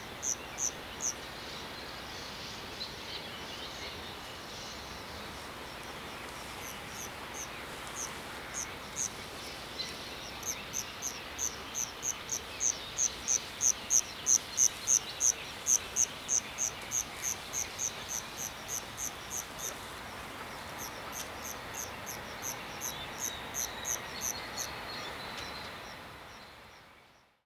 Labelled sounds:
Svercacheta siamensis
- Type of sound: calling song